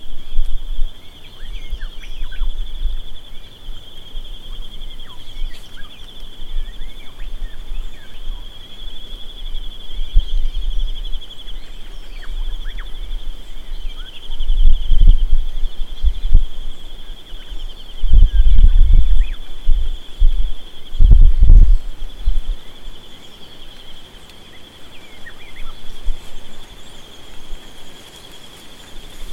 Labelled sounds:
Whiskered Wren (Pheugopedius mystacalis)
- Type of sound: song